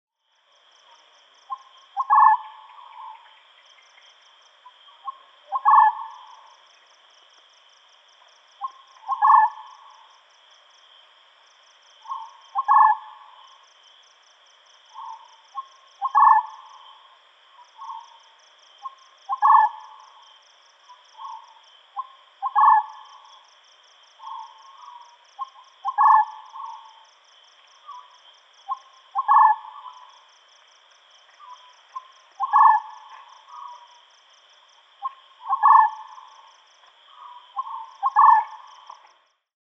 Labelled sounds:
Oriental Scops Owl (Otus sunia)
- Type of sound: song
- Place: Road to Chidya Tapu, South Andaman County, Andaman and Nicobar Islands, India
- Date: 2017-04-21 18:30